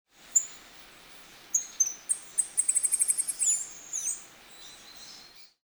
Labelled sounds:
Black-chinned Mountain Tanager (Anisognathus notabilis)
- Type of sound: call
- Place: Paz de las Aves, Pichincha, Ecuador
- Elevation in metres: 1850
- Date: 2012-01-21 11:10